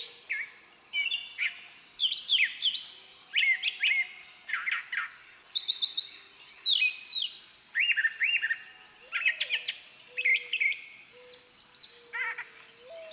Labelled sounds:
Brown Thrasher (Toxostoma rufum)
- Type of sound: song